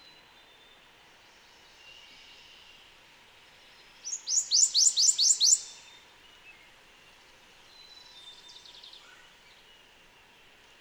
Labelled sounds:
Prothonotary Warbler (Protonotaria citrea)